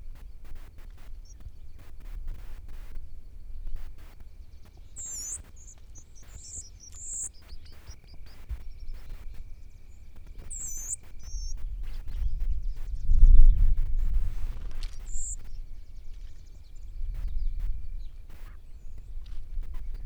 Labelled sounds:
Spotted Towhee (Pipilo maculatus)
- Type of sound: call